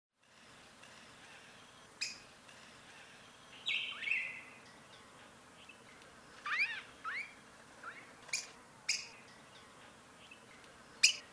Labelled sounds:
Black-headed Grosbeak (Pheucticus melanocephalus)
- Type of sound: call, song
- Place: Laguna Meadows Trail, Big Bend National Park, Brewster Co., Texas, United States
- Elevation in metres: 2000
- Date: 2011-06-18 08:09
- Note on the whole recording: typical and soft calls, also similar sounding calls from Scott's Oriole